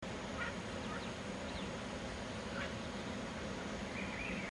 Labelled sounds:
Silver Teal (Spatula versicolor)
- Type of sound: call
- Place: Minas, Uruguay
- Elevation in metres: 00
- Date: 2006-11-01 8:10